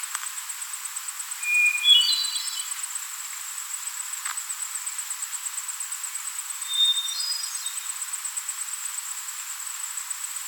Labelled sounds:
Hermit Thrush (Catharus guttatus)
- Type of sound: song
- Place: Pocono Mountains (near Jim Thorpe), Carbon County, Pennsylvania, United States
- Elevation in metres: 360
- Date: 2021-08-11 09:00